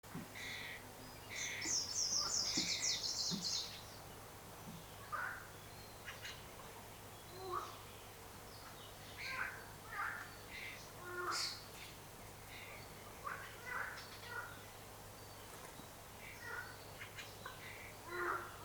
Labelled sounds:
Greenish Warbler (Phylloscopus trochiloides)
- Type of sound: song
- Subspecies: viridanus
- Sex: male
- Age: adult
- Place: Viktoriya, gorod Cheboksary, Chuvashia, Russian Federation
- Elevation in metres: 120
- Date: 2022-06-01 15:00